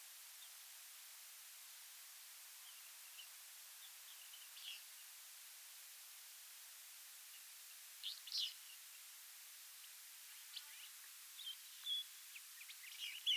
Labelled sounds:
Willow Flycatcher (Empidonax traillii)